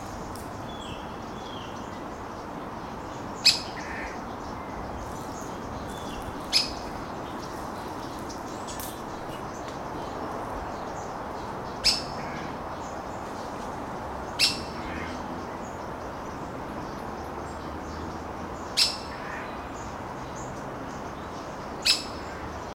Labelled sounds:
Squirrel Cuckoo (Piaya cayana)
- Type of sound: call